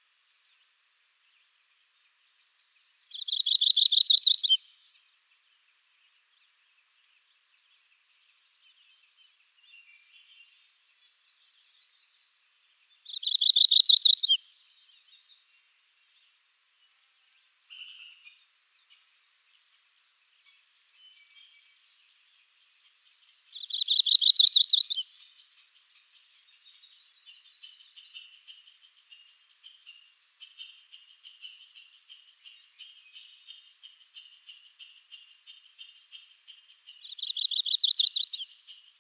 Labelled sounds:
Audubon's Warbler (Setophaga auduboni)
- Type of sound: song